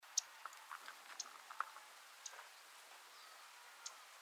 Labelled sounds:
Black-throated Grey Warbler (Setophaga nigrescens)
- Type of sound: call
- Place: El Pescadero, Baja California Sur, Mexico
- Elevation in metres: 50
- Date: 2019-02-18 16:12
- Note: wintering bird giving a call note (not a flight note) in flight